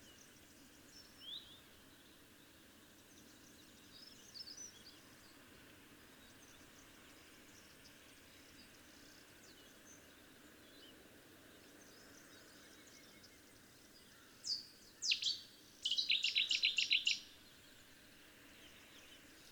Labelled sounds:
Cetti's Warbler (Cettia cetti)
- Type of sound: song